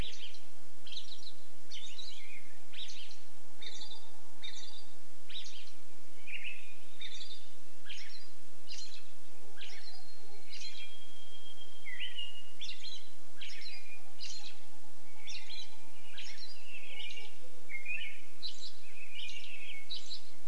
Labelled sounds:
American Robin (Turdus migratorius)